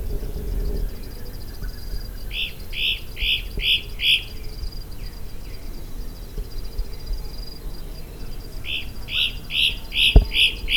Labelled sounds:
Black-billed Scythebill (Campylorhamphus falcularius)
- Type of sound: song